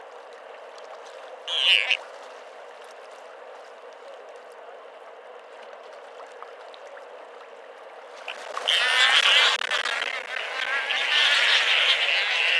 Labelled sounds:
Shy Albatross (Thalassarche cauta)
- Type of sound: call
- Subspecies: steadi
- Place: Foveaux Strait, New Zealand
- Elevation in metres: -70
- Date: 2014-01-14 23:30
- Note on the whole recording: At sea during pelagic/chumming. Most albatrosses in flock were White-capped; one Salvins and a few Bullers